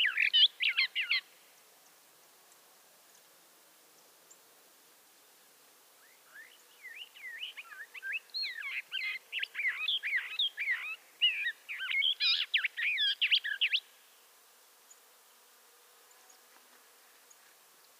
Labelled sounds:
Grey Thrasher (Toxostoma cinereum)
- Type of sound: song